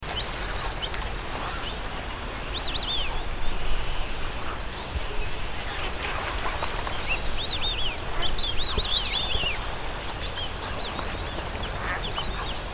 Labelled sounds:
White-faced Whistling Duck (Dendrocygna viduata)
- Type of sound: call
- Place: Lac Tsarasaotra, Madagascar
- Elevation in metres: 1300
- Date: 2021-08-15 08:45